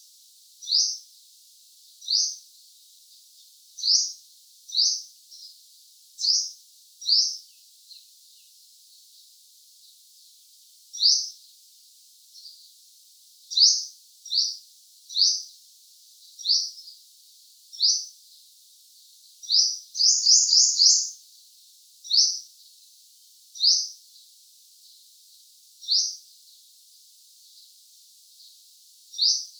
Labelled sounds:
Olive-backed Sunbird (Cinnyris jugularis)
- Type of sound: alarm call, call, song
- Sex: female, male
- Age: adult
- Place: Tambon Lam Pho, Amphoe Bang Bua Thong, Chang Wat Nonthaburi, Thailand
- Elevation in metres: 0
- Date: 2021-01-19 11:30